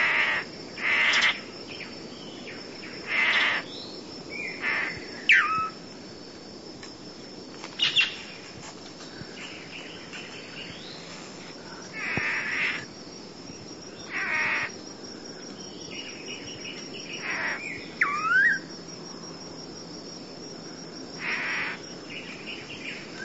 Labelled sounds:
Blue Manakin (Chiroxiphia caudata)
- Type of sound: call